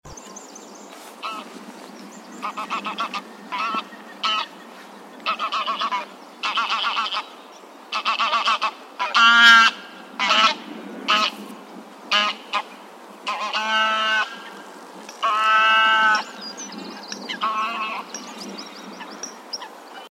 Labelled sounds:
Greylag Goose (Anser anser)
- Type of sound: flight call
- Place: Lakenheath, Suffolk, United Kingdom
- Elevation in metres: 100
- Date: 2010-04-06